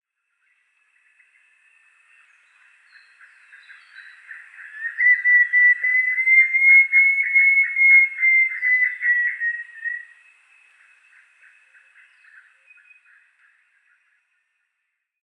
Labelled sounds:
Chocolate-backed Kingfisher (Halcyon badia)
- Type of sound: song
- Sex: male
- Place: Gola Rainforest NP, Sierra Leone
- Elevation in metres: 280
- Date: 2023-02-04 07:33